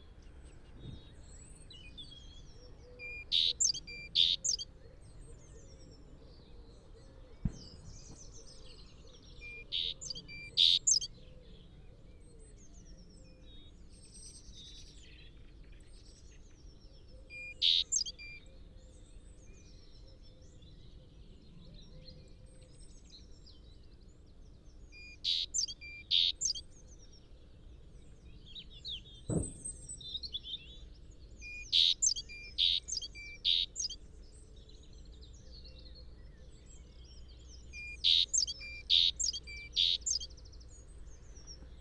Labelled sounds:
Great Tit (Parus major)